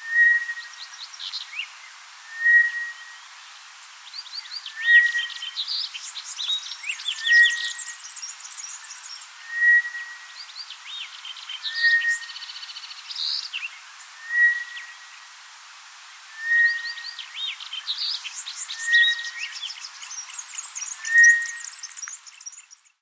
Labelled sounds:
Southern Boubou (Laniarius ferrugineus)
- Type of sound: duet